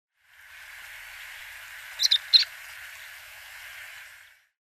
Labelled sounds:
Semipalmated Sandpiper (Calidris pusilla)
- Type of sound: flight call
- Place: Biolab Road, Canaveral National Seashore, Brevard County, Florida, United States
- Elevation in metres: 0
- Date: 2013-08-17 12:09
- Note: short flight from a bird among a flock on shore